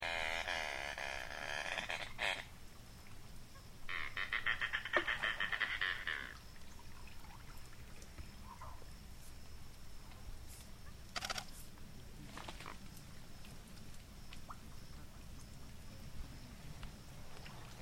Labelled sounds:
Anhinga (Anhinga anhinga)
- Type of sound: call
- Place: Anhinga Trail, Everglades National Park, Miami-Dade County, Florida, United States
- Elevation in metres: 0
- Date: 2011-12-27 08:00
- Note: Natural sound, bird on exposed perch three meters away